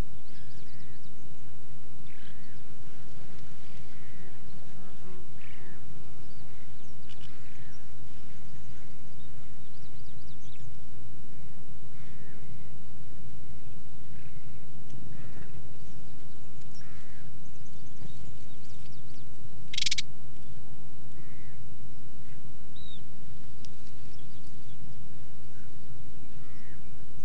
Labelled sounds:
Sedge Warbler (Acrocephalus schoenobaenus)
- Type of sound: call